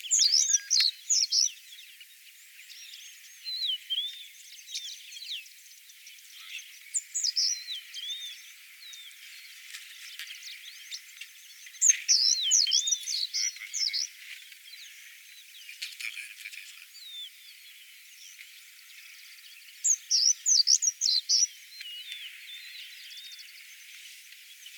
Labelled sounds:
Foxy Lark (Calendulauda alopex)
- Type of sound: song
- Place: Bariadi, Shinyanga Region, Tanzania
- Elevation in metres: 1600
- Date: 2018-06-12 08:30